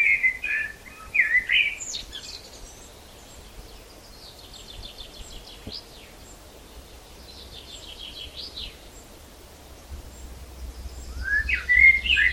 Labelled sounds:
Common Blackbird (Turdus merula)
- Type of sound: song